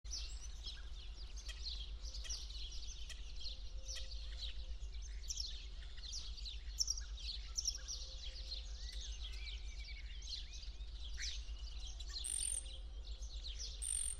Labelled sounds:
Spotless Starling (Sturnus unicolor)
- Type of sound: call, song
- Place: Oued Massa, Morocco
- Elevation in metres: 20
- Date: 2017-03-15 09:30
- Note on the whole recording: Various calls from a bird perched in a bush between houses in a village, periodically flapping its wings in display